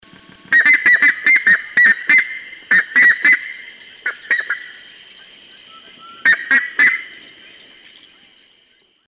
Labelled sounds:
Buff-necked Ibis (Theristicus caudatus)
- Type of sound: flight call
- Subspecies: hyperorius
- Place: Aquidauana, MS. Fazenda Aguapé, Brazil
- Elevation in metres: 128
- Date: 2004-07-14 17:19